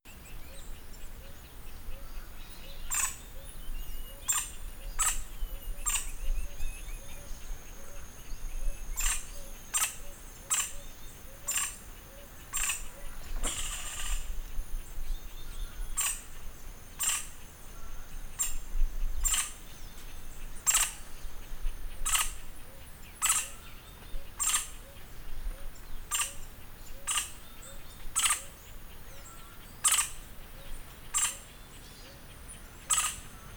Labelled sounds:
Crimson-crested Woodpecker (Campephilus melanoleucos)
- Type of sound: song
- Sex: female, male
- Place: Camino de Peñas Blancas, Torti, Panama
- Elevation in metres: 200
- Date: 2018-03-20 14:11
- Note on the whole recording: Female sang almost constantly for several minutes. She was cresting and acting very animated. The male joined her in song only briefly at about 0:20 (but I can't hear exactly where in the recording). He was foraging within 0.3 m and 10 m of her